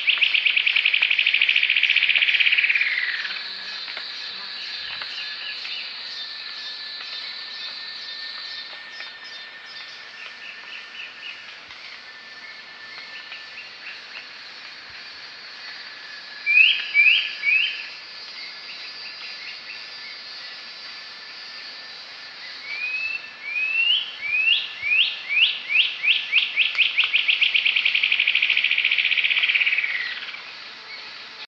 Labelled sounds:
Cinereous Antshrike (Thamnomanes caesius)
- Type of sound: song